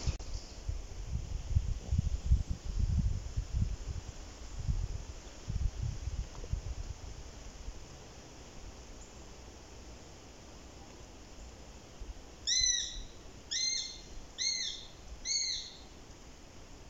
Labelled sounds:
Eurasian Sparrowhawk (Accipiter nisus)
- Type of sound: begging call